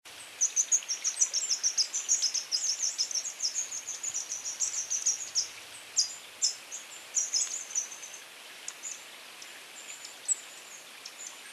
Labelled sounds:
Thorn-tailed Rayadito (Aphrastura spinicauda)
- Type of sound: call
- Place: Laguna Rosada, Parque Nacional Lanín, San Martín de Los Andes, Neuquén, Argentina
- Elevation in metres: 970
- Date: 2018-07-21 14:15
- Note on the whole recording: DCB 749-13